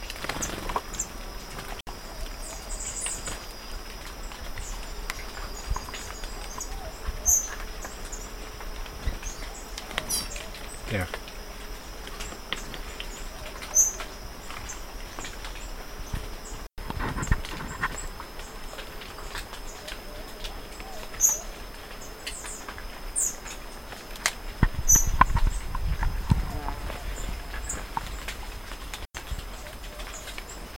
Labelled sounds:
Sira Tanager (Stilpnia phillipsi)
- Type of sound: call